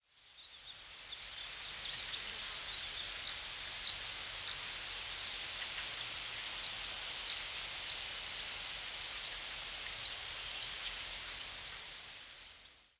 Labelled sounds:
Common Starling (Sturnus vulgaris)
- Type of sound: song
- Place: Manduel, Gard, Occitanie [Localisation communale], France
- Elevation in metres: 50
- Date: 2020-05-27 12:00
- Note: ZOOM H2n / Primo EM172 (x2) en stéréo ; High Pass Filter 3000Hz 6db